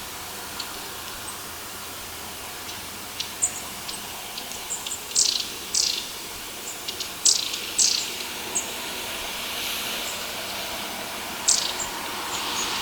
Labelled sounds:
Long-tailed Tit (Aegithalos caudatus)
- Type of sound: call